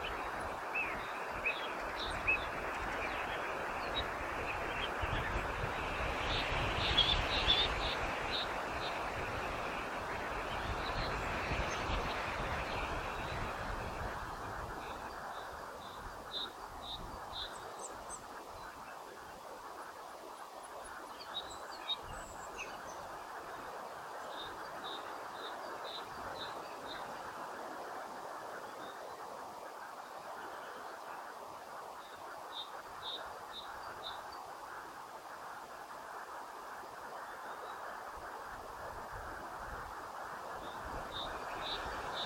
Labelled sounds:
Semicollared Flycatcher (Ficedula semitorquata)
- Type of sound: song